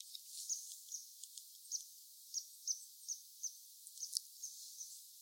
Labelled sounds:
Pechora Pipit (Anthus gustavi)
- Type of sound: flight call
- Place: Lange Paal, Vlieland, Netherlands
- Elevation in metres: 10
- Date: 2012-10-20 18:00